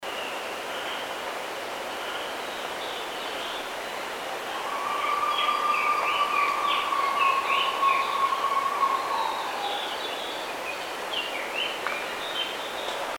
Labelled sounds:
Moustached Kingfisher (Actenoides bougainvillei)
- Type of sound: song
- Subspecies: excelsus
- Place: Chupukama Ridge Guadalcanal 1470m, Solomon Islands
- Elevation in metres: 1470
- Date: 2015-09-17 07:31